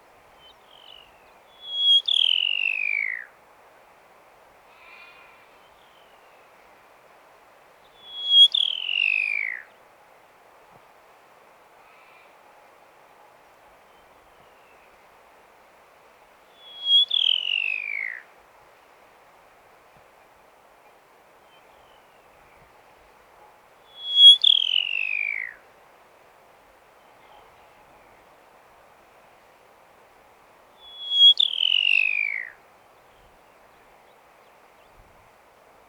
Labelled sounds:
African Rock Pipit (Anthus crenatus)
- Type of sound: song